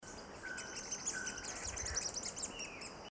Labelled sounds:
Bay-ringed Tyrannulet (Phylloscartes sylviolus)
- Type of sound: dúo
- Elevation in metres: 200
- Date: 1996-09-06 9:30